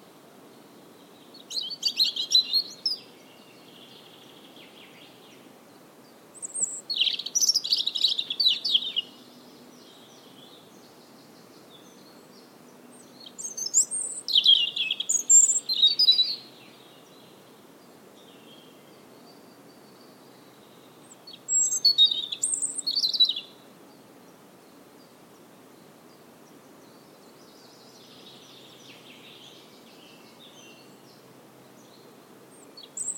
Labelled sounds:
European Robin (Erithacus rubecula)
- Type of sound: song